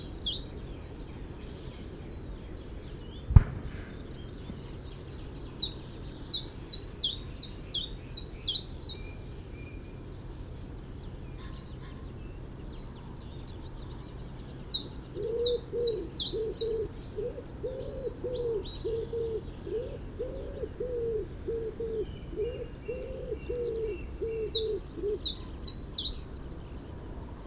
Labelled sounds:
Common Chiffchaff (Phylloscopus collybita)
- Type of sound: song
- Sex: male
- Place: Ryedale District (near West Heslerton), North Yorkshire, England, United Kingdom
- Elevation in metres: 160
- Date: 2012-04-09 07:30